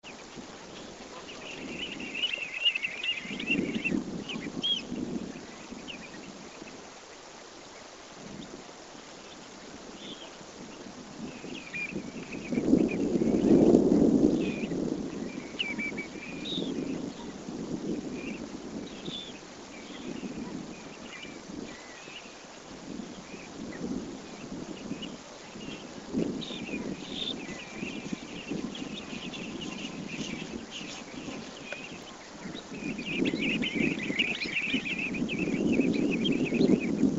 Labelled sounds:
Dunlin (Calidris alpina)
- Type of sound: call, flight call
- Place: Ouad Sousse, Morocco
- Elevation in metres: 0
- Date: 2008-09-13
- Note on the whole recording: Several birds moving about the mudflats, filtered for wind